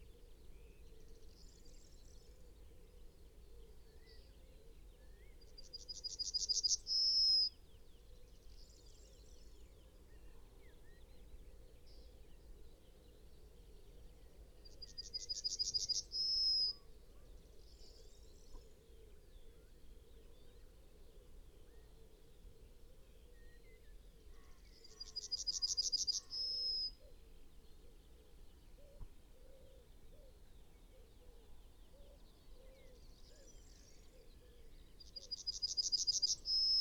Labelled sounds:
Yellowhammer (Emberiza citrinella)
- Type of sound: song